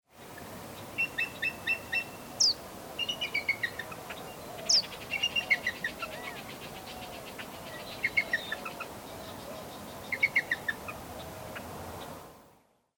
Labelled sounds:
Bald Eagle (Haliaeetus leucocephalus)
- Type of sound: call
- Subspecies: leucocephalus
- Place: Granite Reef, Maricopa County, Arizona, United States
- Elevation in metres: 400
- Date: 2009-05-22 15:30
- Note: Excited call given as one bird landed beside its mate on a perch above the river, approximately 150m from their nest. Calls from Verdin in the foreground